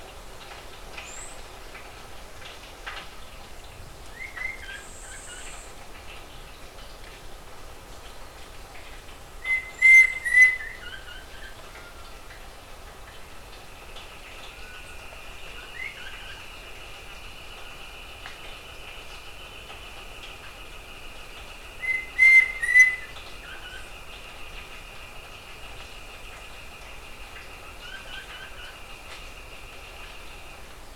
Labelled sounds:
Yellow-breasted Antpitta (Grallaria flavotincta)
- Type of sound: song